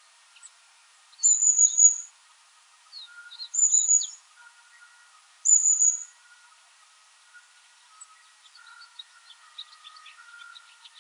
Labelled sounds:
Long-tailed Tit (Aegithalos caudatus)
- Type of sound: call